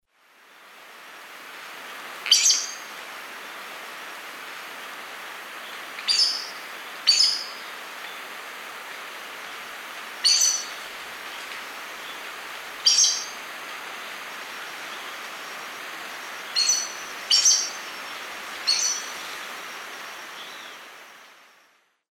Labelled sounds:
Pale-mandibled Aracari (Pteroglossus erythropygius)
- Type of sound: call
- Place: Pichincha: Mindo area, Ecuador
- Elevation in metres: 1500